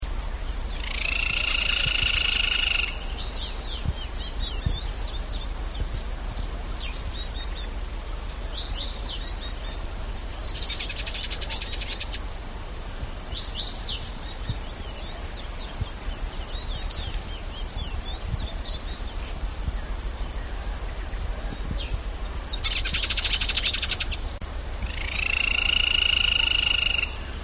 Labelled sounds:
Golden-olive Woodpecker (Colaptes rubiginosus)
- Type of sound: song
- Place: Serranía Bellavista, La Paz, Bolivia
- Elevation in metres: 1250
- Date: 1997-08-29 7:19
- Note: At 1200 m